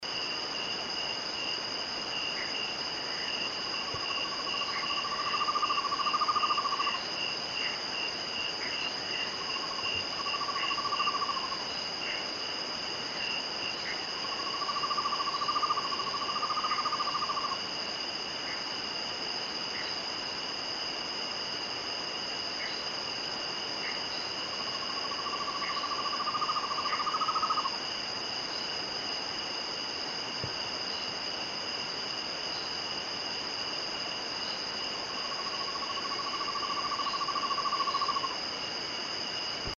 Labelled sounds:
Buff-fronted Owl (Aegolius harrisii)
- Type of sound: song
- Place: Parque Nacional Chaco, Argentina
- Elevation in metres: 80
- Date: 2015-01-03 23:00